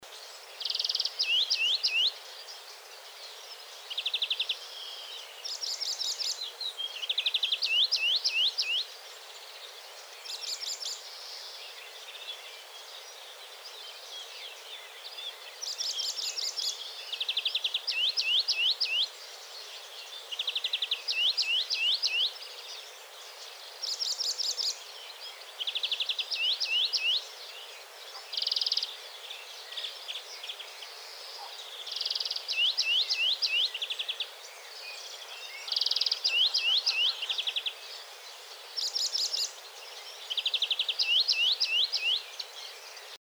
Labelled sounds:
European Greenfinch (Chloris chloris)
- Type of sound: song
- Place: Ervedal, Avis, Portalegre, Portugal
- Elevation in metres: 200
- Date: 2019-03-01 14:00